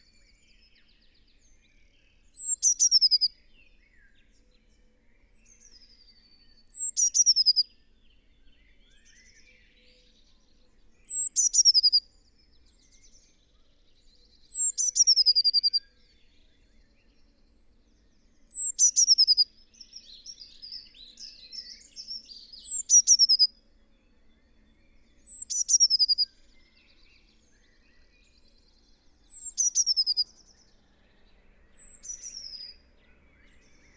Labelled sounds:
Eurasian Blue Tit (Cyanistes caeruleus)
- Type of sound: song
- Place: Ryedale District (near Helperthorpe), North Yorkshire, England, United Kingdom
- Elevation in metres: 80
- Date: 2016-05-10 04:45